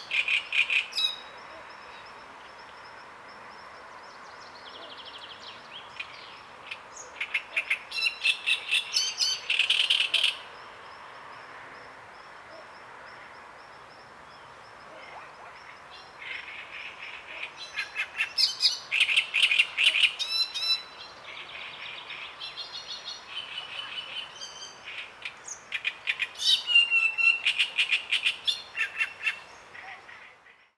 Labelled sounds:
Great Reed Warbler (Acrocephalus arundinaceus)
- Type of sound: song